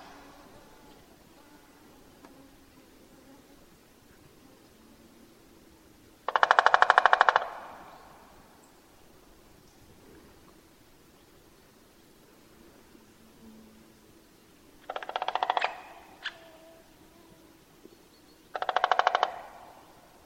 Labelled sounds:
Eurasian Three-toed Woodpecker (Picoides tridactylus)